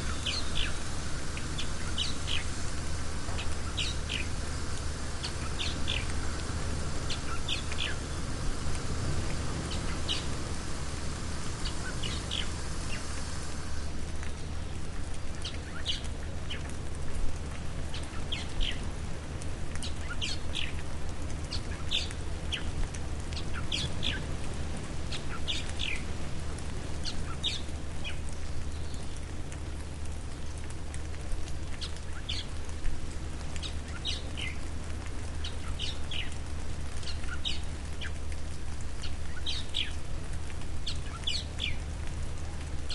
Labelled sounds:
San Cristobal Mockingbird (Mimus melanotis)
- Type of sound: song